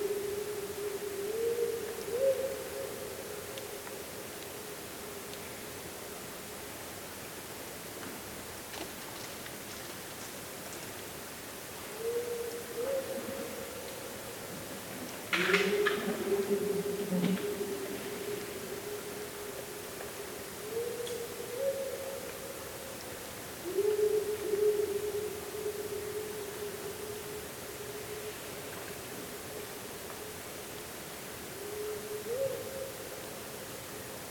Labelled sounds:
Powerful Owl (Ninox strenua)
- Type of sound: song